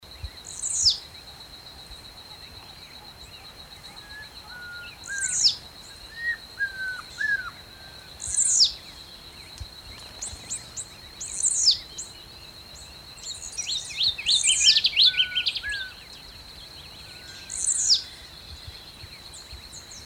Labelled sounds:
Blue-black Grassquit (Volatinia jacarina)
- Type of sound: call, song
- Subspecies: peruviensis
- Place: Azuay: upper Yunguilla Valley, Ecuador
- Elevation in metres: 1650
- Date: 2007-03-12 06:55